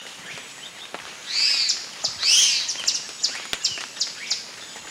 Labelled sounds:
Zimmer's Flatbill (Tolmomyias assimilis)
- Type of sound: song
- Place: km 88 area, Bolivar, Venezuela
- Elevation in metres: 100
- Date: 2002-07-25 07:30
- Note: ID certainty 100%. (Archiv. tape 152 side B track 9 seq. A)